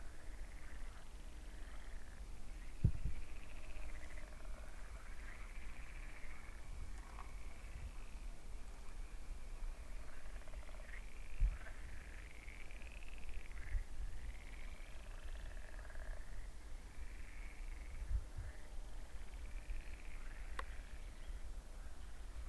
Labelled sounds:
Baillon's Crake (Zapornia pusilla)